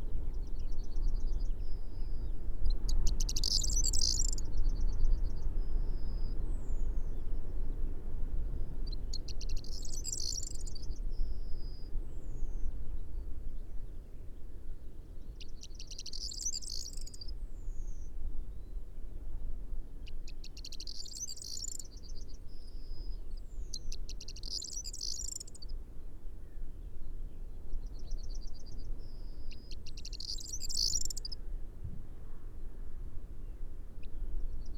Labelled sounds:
Corn Bunting (Emberiza calandra)
- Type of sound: song